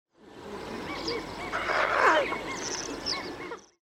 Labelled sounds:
Black Heron (Egretta ardesiaca)
- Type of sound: call
- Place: Lake Awassa, Ethiopia
- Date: 2015-12-16 18:00